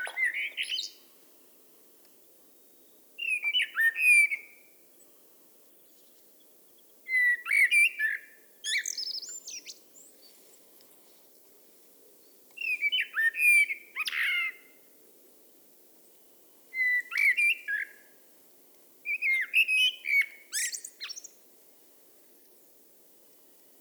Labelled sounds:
Common Blackbird (Turdus merula)
- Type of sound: song